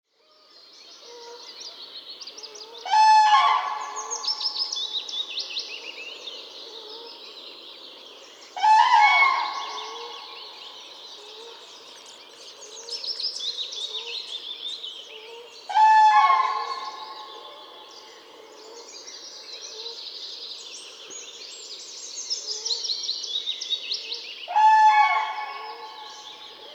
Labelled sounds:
Common Crane (Grus grus)
- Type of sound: call
- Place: Sånna, Örlen, Västergötland, Sweden
- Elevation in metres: 100
- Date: 2013-05-09 05:01